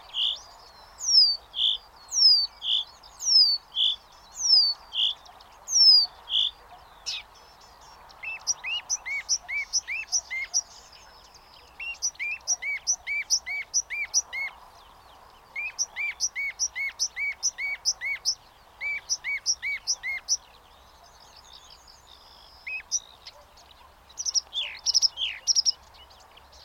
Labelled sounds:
Blyth's Reed Warbler (Acrocephalus dumetorum)
- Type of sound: song